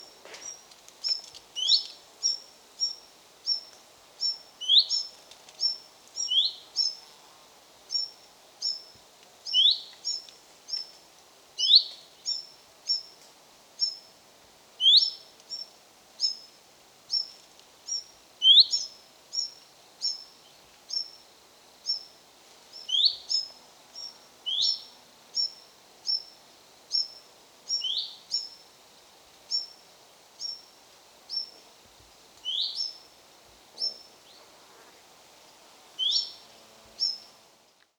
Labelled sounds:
Common Chiffchaff (Phylloscopus collybita)
- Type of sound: alarm call, begging call
- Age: adult, juvenile
- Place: Saint-Léger-la-Montagne, Haute-Vienne, Nouvelle-Aquitaine, France
- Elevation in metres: 600
- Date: 2020-08-15 11:40
- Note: A small family. High-pass filtered (1000Hz, 6dB)